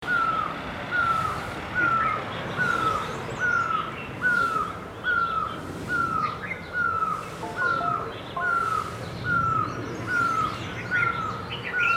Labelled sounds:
Great Barbet (Psilopogon virens)
- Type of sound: song
- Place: Kasauli, Solan, Himachal Pradesh, India
- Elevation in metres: 1800
- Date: 2018-02-22 09:30